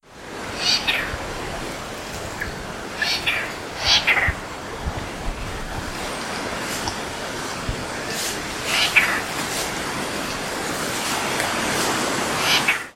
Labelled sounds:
Squirrel Cuckoo (Piaya cayana)
- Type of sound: song
- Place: Los Llanos, Apure, Venezuela
- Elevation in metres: 90
- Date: 2008-04-30 00:00